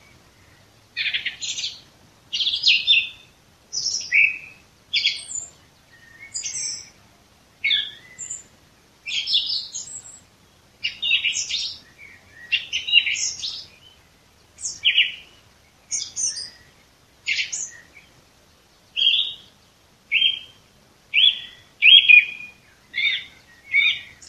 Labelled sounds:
Song Thrush (Turdus philomelos)